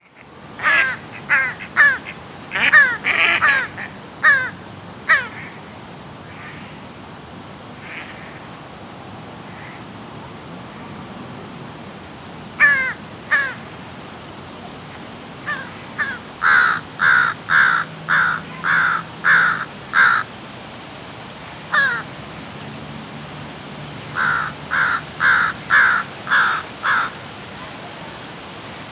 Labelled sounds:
American Crow (Corvus brachyrhynchos)
- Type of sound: call
- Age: juvenile
- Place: Powderhorn Park, Minneapolis, Hennepin, Minnesota, United States
- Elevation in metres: 250
- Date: 2011-06-09 14:11
- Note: higher-pitched begging calls from a juvenile, and some adult calls